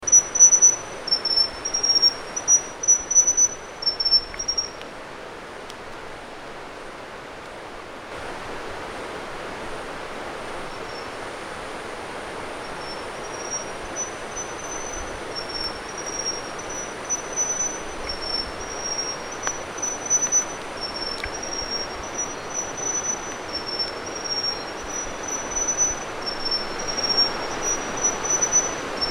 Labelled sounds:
Spotted Elachura (Elachura formosa)
- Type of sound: song
- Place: Eaglenest Wildlife Sanctuary, Arunachal Pradesh, India
- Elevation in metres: 1800
- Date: 2012-04-27 07:30